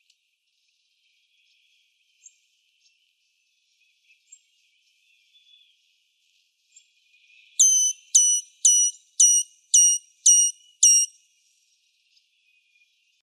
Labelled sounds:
Violet-crowned Hummingbird (Leucolia violiceps)
- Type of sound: song